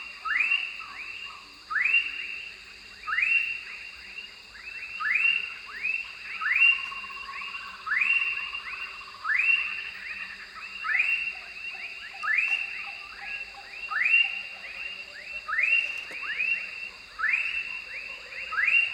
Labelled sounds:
Blue-faced Honeyeater (Entomyzon cyanotis)
- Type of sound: song